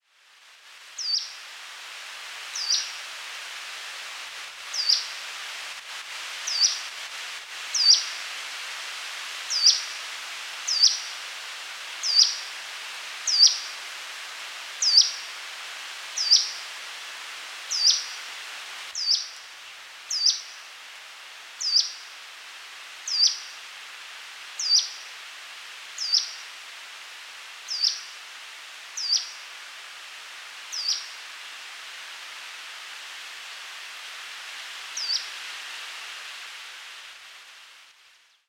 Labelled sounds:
Brown Prinia (Prinia polychroa)
- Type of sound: song
- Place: Sabsadao Station, Thablan National Park, Thailand
- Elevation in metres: 280
- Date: 2014-07-03 12:30